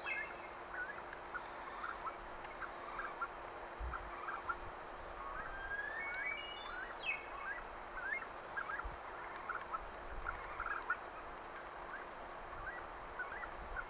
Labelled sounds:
Caucasian Snowcock (Tetraogallus caucasicus)
- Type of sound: song